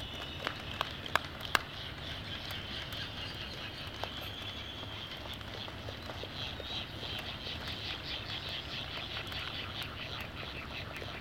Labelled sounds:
Laysan Albatross (Phoebastria immutabilis)
- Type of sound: bill clappering